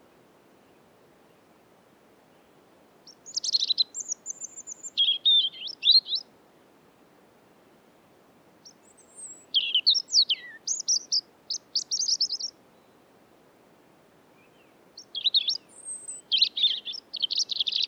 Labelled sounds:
European Robin (Erithacus rubecula)
- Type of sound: song